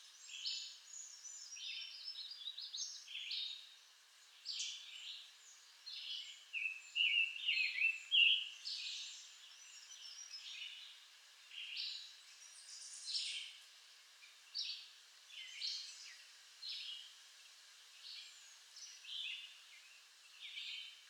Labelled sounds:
Summer Tanager (Piranga rubra)
- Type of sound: song